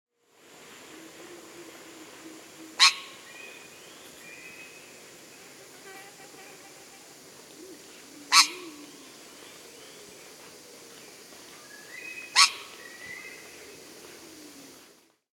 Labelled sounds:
Halmahera Paradise-crow (Lycocorax pyrrhopterus)
- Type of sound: call
- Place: Weda, Central Halmahera, North Maluku, Indonesia
- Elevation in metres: 80
- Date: 2019-09-01 08:00